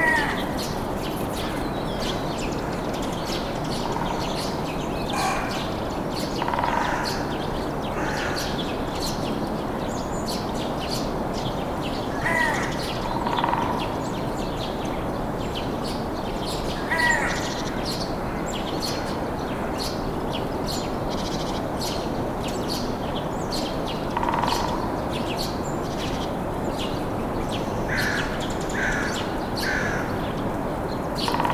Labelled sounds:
Eurasian Tree Sparrow (Passer montanus)